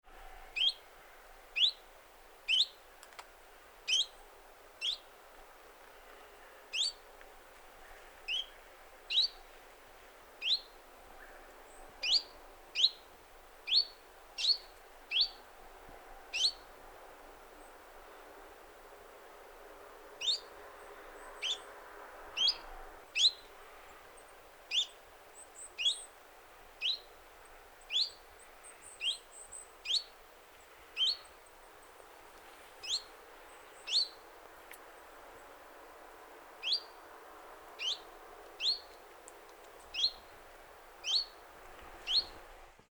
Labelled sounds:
Common Chiffchaff (Phylloscopus collybita)
- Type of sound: call
- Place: Gmina Janowo (near Ruskowo), nidzicki, warmińsko-mazurskie, Poland
- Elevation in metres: 140
- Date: 2016-09-24 18:00